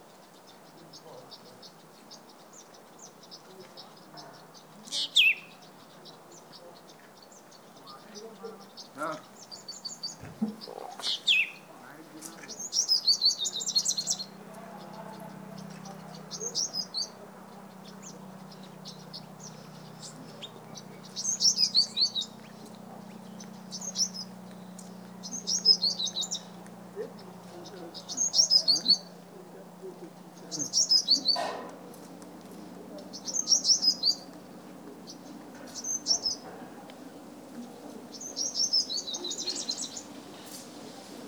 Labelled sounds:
Black Drongo (Dicrurus macrocercus)
- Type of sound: call